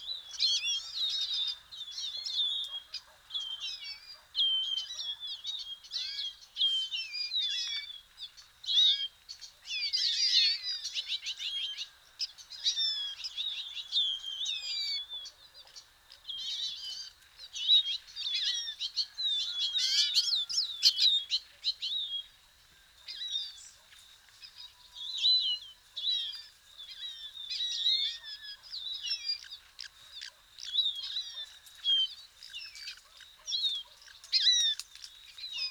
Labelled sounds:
Lesser Goldfinch (Spinus psaltria)
- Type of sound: call